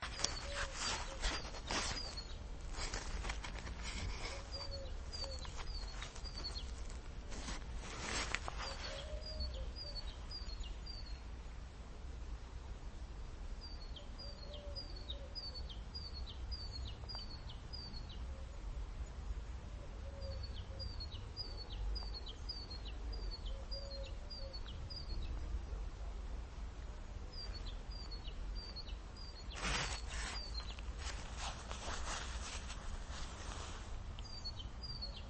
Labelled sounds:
Great Tit (Parus major)
- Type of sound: song
- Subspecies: major
- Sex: male
- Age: adult
- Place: Kowalski Leszek. Usługi transportowe (near Kęty), Powiat oświęcimski, Małopolskie, Poland
- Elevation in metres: 280
- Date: 2022-02-04 14:30
- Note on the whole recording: intensively singing